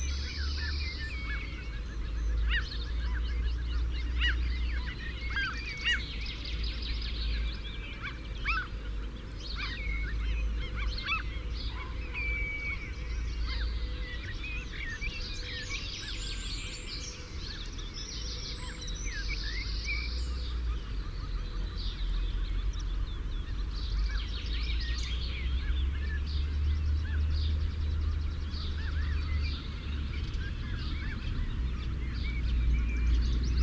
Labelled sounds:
Common Gull (Larus canus)